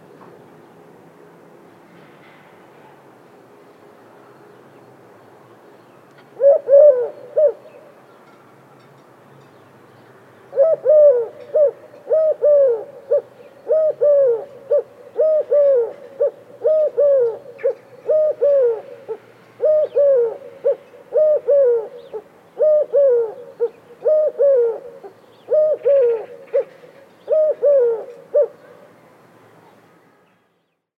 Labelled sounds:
Eurasian Collared Dove (Streptopelia decaocto)
- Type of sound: song